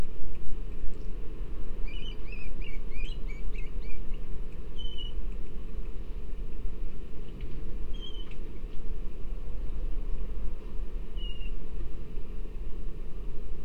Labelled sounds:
European Golden Plover (Pluvialis apricaria)
- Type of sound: nocturnal flight call, song
- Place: Minnertsga, Waadhoeke, Friesland, Netherlands
- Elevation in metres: 0
- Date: 2024-03-13 19:30